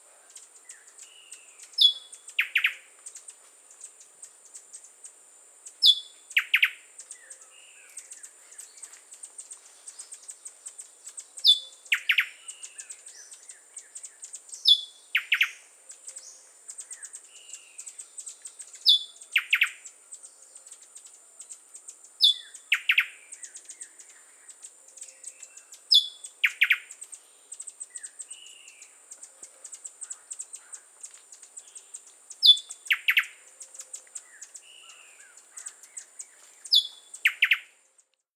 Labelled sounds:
Buff-breasted Wren (Cantorchilus leucotis)
- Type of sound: call